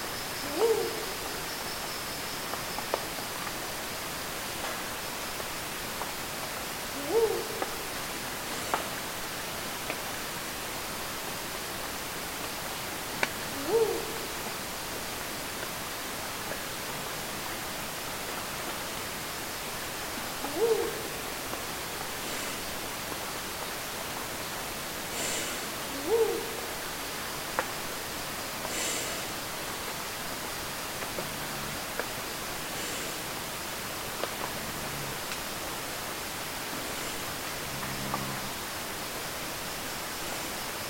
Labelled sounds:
African Wood Owl (Strix woodfordii)
- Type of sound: call